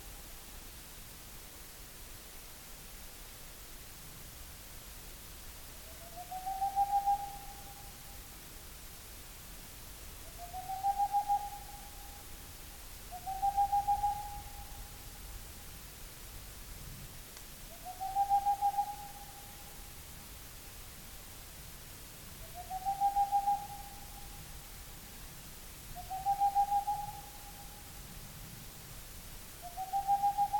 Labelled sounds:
Boreal Owl (Aegolius funereus)
- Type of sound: song